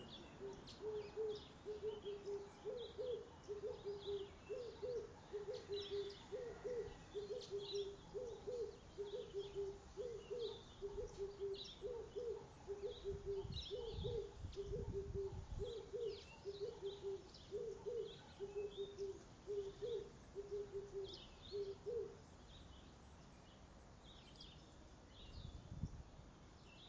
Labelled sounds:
Red-eyed Dove (Streptopelia semitorquata)
- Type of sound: call
- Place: Fleurdal, Bloemfontein, Free State, South Africa
- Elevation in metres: 1400
- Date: 2017-10-06 07:00